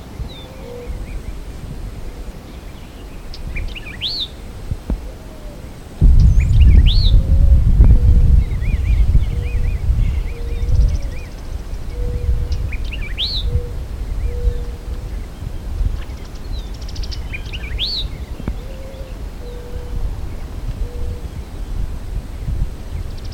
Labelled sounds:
White-eyed Vireo (Vireo griseus)
- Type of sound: song